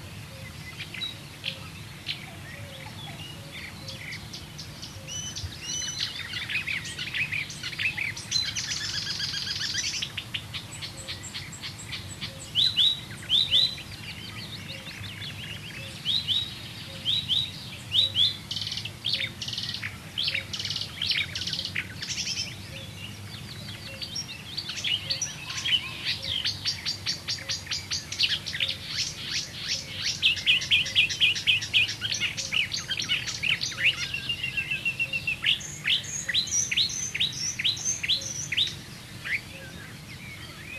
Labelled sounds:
Marsh Warbler (Acrocephalus palustris)
- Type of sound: song